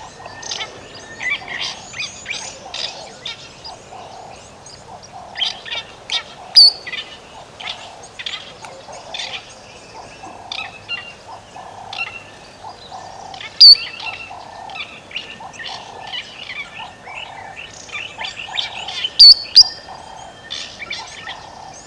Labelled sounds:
Three-banded Plover (Charadrius tricollaris)
- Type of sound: call